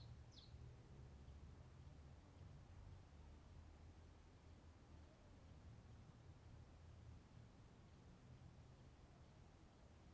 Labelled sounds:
Common Chiffchaff (Phylloscopus collybita)